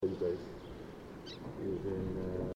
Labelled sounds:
Arabian Waxbill (Estrilda rufibarba)
- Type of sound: call
- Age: adult
- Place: تنومة, Tanomah, Aseer Province, Saudi Arabia
- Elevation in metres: 2300
- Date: 2022-08-18 09:00